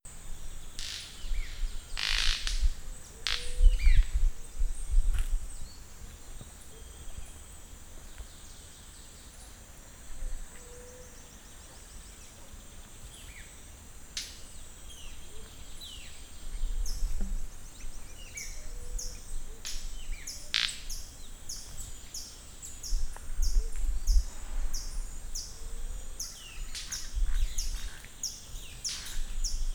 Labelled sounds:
Golden-collared Manakin (Manacus vitellinus)
- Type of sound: song
- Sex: male
- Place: Camino de Peñas Blancas, Torti, Panama
- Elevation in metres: 200
- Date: 2018-03-22 06:51
- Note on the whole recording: At a lek